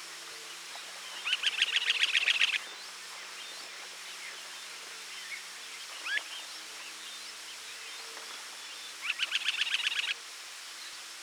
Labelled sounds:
Pied Plover (Hoploxypterus cayanus)
- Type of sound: call, subsong
- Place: Rio Araguaia, Parque Estadual do Cantão, Pium, Tocantins, Brazil
- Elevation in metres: 160
- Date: 1999-09-20 7:46
- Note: DCB 278-11b